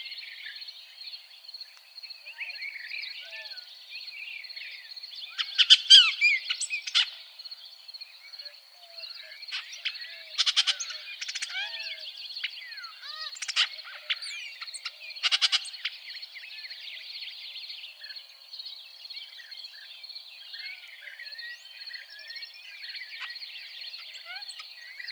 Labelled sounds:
Bullock's Oriole (Icterus bullockii)